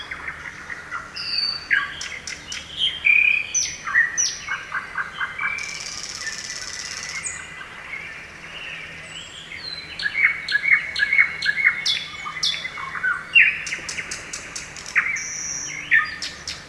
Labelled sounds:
Thrush Nightingale (Luscinia luscinia)
- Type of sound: song